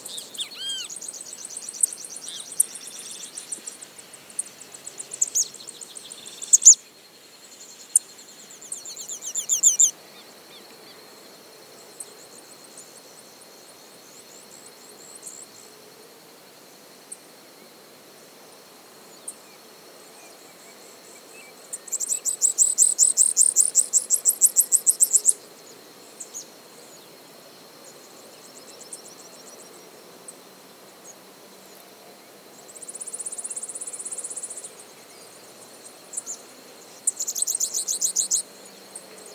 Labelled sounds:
Grassland Yellow Finch (Sicalis luteola)